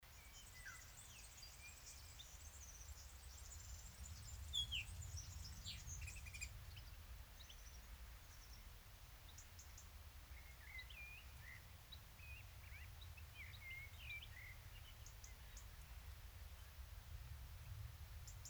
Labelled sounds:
Common Linnet (Linaria cannabina)
- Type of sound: song
- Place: laguna del rincón, córdoba, andalucía, Spain
- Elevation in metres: 340
- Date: 2018-04-08